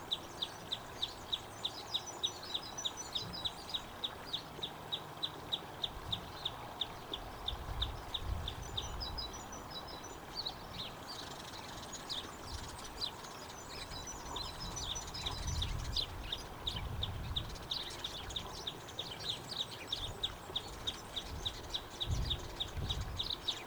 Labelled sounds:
Wood Sandpiper (Tringa glareola)
- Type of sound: alarm call